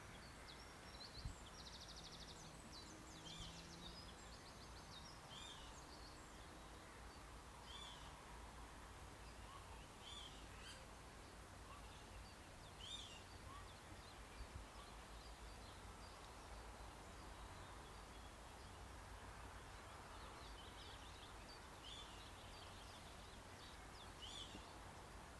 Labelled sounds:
Northern Lapwing (Vanellus vanellus)
- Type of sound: call